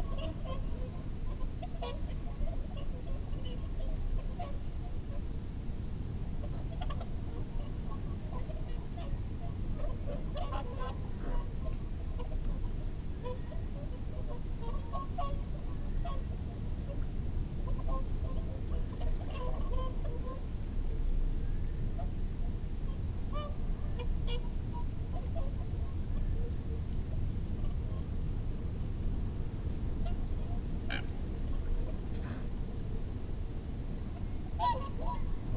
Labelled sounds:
Whooper Swan (Cygnus cygnus)